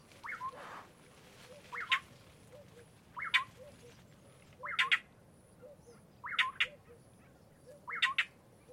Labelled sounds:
Yellow-crowned Gonolek (Laniarius barbarus)
- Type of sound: song
- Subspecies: barbarus
- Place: Grand-Bassam, Sud-Comoé, Ivory Coast
- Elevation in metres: 0
- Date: 2017-01-11 08:30